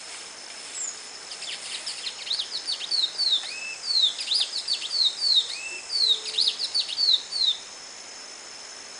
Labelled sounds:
Azure-shouldered Tanager (Thraupis cyanoptera)
- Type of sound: song
- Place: Vidal Ramos, Santa Catarina, Brazil
- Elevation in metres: 360
- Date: 2012-02-22 18:40